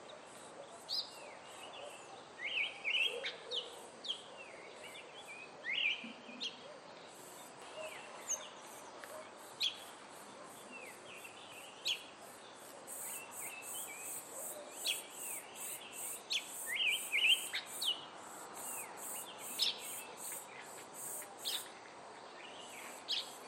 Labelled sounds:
Olive Thrush (Turdus olivaceus)
- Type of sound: call
- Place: Grahamstown, Western District, Eastern Cape, South Africa
- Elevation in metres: 600
- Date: 2017-02-08 06:30
- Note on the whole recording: Bird seen and heard calling in the dawn chorus in mid summer